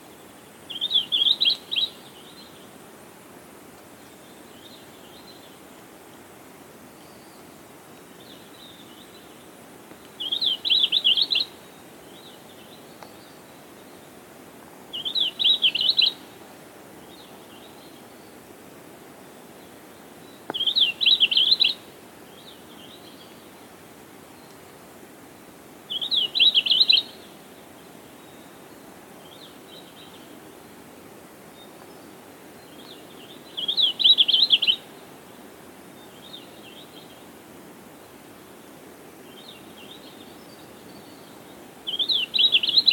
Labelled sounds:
White-browed Bush Robin (Tarsiger indicus)
- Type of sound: song
- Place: Yushan, Taiwan
- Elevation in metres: 3200
- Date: 2020-05-28 11:30
- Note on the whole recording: Recorded by Samsung J5 built-in mic